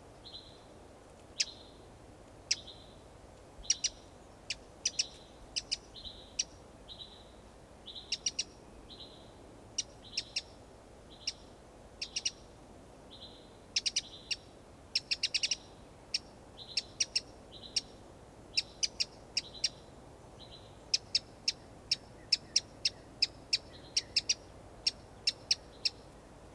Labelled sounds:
Eurasian Wren (Troglodytes troglodytes)